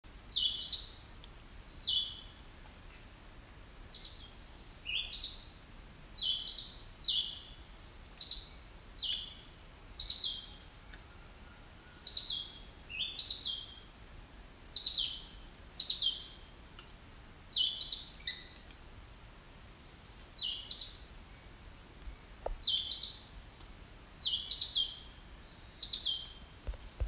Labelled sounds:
Red-billed Pied Tanager (Lamprospiza melanoleuca)
- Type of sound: song
- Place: Centro de Investigación y Conservación de Río Los Amigos (CICRA), Peru
- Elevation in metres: 260
- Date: 2018-07-06 14:00